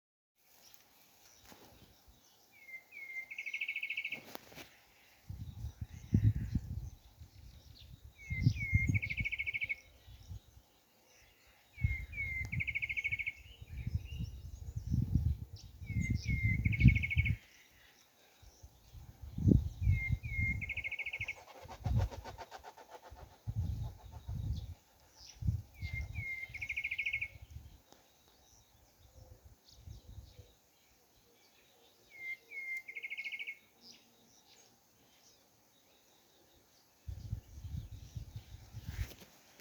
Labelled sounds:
Grey-capped Warbler (Eminia lepida)
- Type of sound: call
- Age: adult
- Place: Kakindo, Missenyi, Kagera Region, Tanzania
- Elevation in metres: 1200
- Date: 2021-01-20 14:00
- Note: bird was moving through the mid level of bush